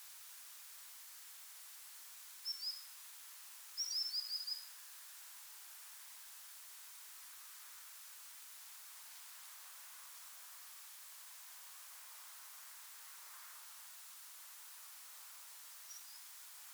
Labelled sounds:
Common Sandpiper (Actitis hypoleucos)
- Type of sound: nocturnal flight call